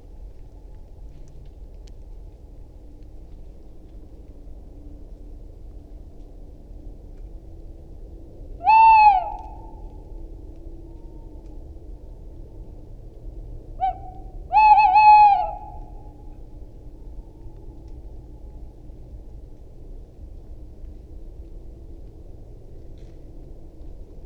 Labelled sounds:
Tawny Owl (Strix aluco)
- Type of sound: song